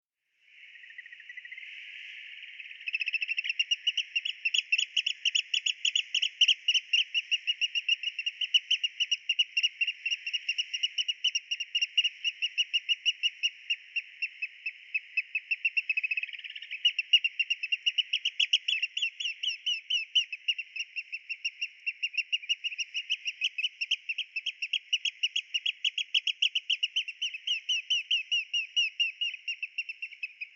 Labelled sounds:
Eurasian Oystercatcher (Haematopus ostralegus)